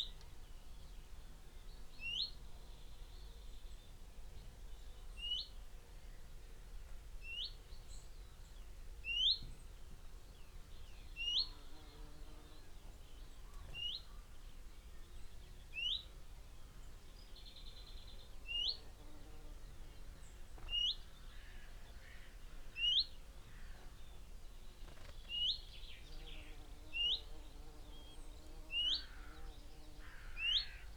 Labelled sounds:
Willow Warbler (Phylloscopus trochilus)